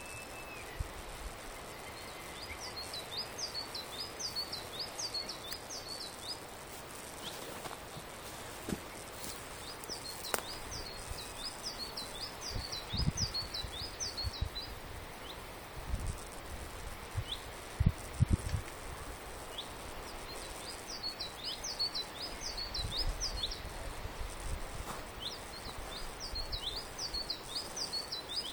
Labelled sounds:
Common Chiffchaff (Phylloscopus collybita)
- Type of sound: song